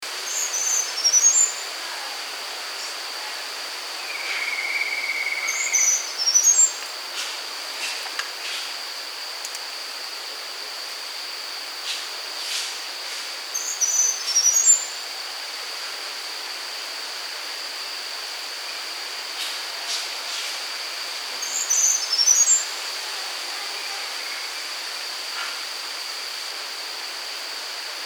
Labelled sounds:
Damar Flycatcher (Ficedula henrici)
- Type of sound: song
- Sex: male
- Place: Wulur, Damar Island, Southwest Maluku, Indonesia
- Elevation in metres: 320
- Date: 2013-10-25 09:22
- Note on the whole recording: These birds were in tall forest in good condition